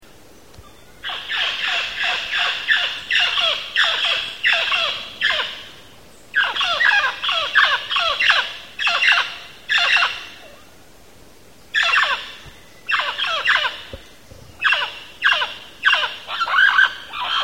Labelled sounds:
Southern Mealy Amazon (Amazona farinosa)
- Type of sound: call
- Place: Serranías Beu & Chepete, Pilón Lajas Biosphere R., La Paz, Bolivia
- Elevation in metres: 750
- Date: 1995-12-03 9:38
- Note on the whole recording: At least three. Birds arrive and perch. At 1045 m